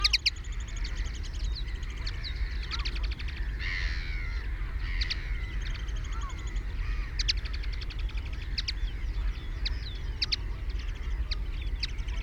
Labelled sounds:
Common Linnet (Linaria cannabina)
- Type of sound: call, flight call, song
- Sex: female, male
- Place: Suffolk Coastal District, Suffolk, England, United Kingdom
- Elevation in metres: 0
- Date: 2005-04-29 07:40
- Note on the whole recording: Linnet song and calls soundscape ... RSPB Havergate Island ... accommodation huts ... not filtered ... parabolic ...linnet colony ... background noise ... time edited